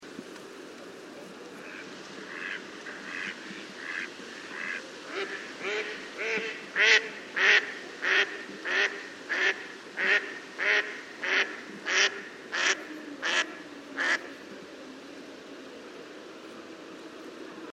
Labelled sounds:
Mallard (Anas platyrhynchos)
- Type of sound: call
- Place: Esparreguera, Baix Llobregat, Catalunya, Spain
- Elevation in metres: 240
- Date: 2021-01-17 17:00